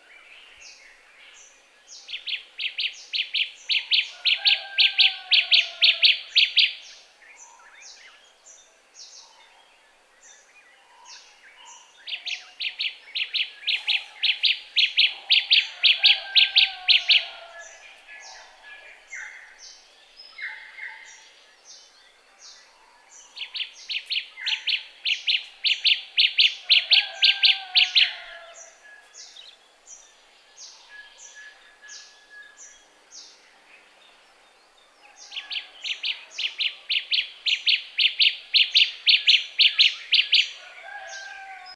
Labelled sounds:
Evergreen Forest Warbler (Bradypterus lopezi)
- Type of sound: song